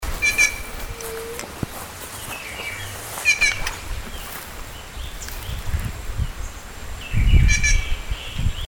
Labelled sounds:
Black-chested Jay (Cyanocorax affinis)
- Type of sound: call
- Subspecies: affinis
- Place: Granja Villa Luz / Guadalupe, Huila, Colombia
- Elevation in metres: 900
- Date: 2021-03-20 10:30